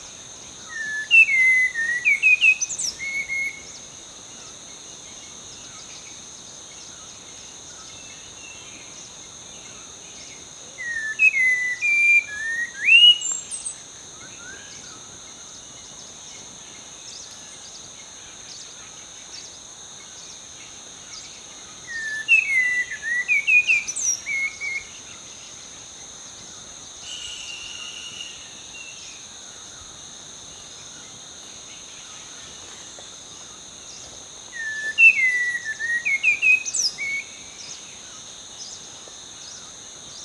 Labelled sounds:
Spot-winged Thrush (Geokichla spiloptera)
- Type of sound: song
- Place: Kitulgala, Sri Lanka
- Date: 2022-02-24 08:40
- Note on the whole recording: Same individual as my recording 7 minutes apart